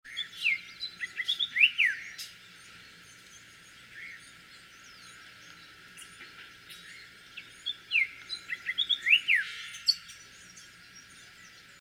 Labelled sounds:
Olivaceous Saltator (Saltator olivascens)
- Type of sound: song
- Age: adult
- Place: Fusagasugá, Cundinamarca, Barrio Manila, Colombia
- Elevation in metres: 1699
- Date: 2018-09-27 07:50